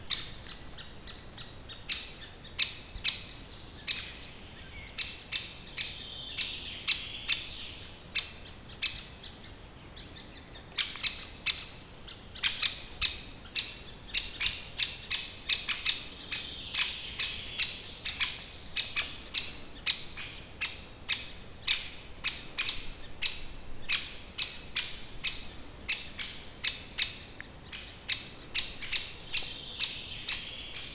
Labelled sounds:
Great Spotted Woodpecker (Dendrocopos major)
- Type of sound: alarm call, begging call
- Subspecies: major
- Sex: female, male
- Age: adult, nestling
- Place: Telkibánya, Gönc District, Borsod-Abaúj-Zemplén, Hungary
- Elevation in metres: 400
- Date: 2013-06-30 06:30
- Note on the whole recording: Not modified. A rather late breeding, the nestling was still calling in the nesthole, and the adults were alarming at my presence. The adult female was the noisiest